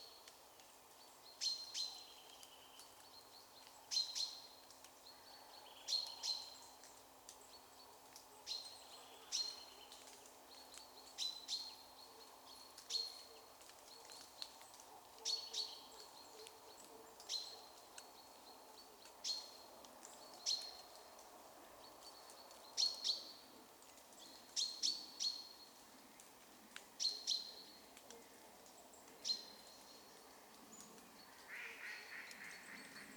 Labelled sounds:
Common Chaffinch (Fringilla coelebs)
- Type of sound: call